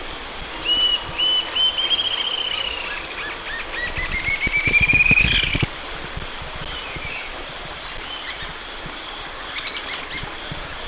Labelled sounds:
Bluish-fronted Jacamar (Galbula cyanescens)
- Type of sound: song
- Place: Cordillera Escalera, San Martin, Peru
- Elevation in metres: 1100
- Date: 2014-05-19 08:00
- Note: From two birds in open woodlands next to the road